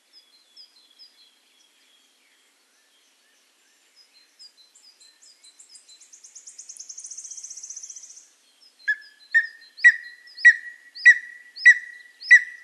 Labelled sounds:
Greater Spotted Eagle (Clanga clanga)
- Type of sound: call